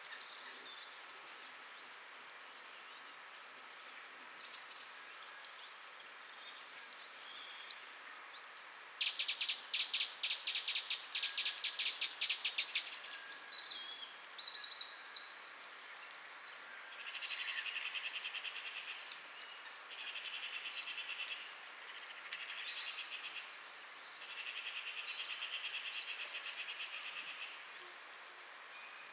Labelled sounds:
Common Chiffchaff (Phylloscopus collybita)